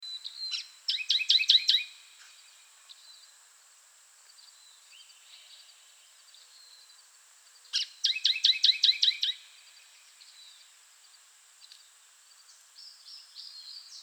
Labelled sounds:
Canyon Towhee (Melozone fusca)
- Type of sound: song
- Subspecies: mesoleuca
- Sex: male
- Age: adult
- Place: Leslie Canyon National Wildlife Refuge, Cochise County, Arizona, United States
- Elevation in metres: 1400
- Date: 2022-08-06 06:42
- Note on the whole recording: singing from an exposed perch 15 m up on a dead ash tree